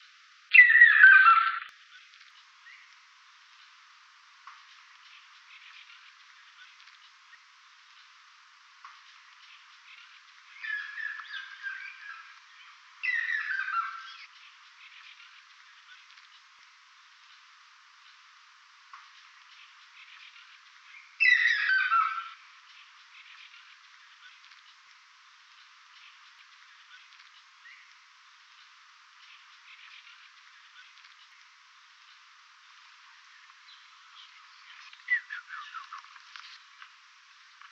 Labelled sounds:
Giant Coua (Coua gigas)
- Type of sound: call
- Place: Morondava, Toliara, Madagascar
- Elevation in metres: 50
- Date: 2015-11-20 11:00